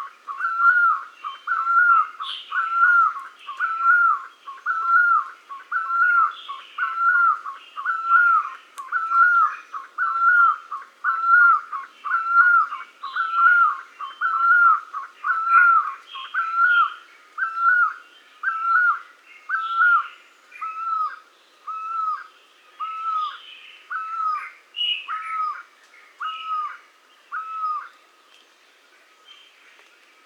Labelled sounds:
Great Barbet (Psilopogon virens)
- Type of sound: duet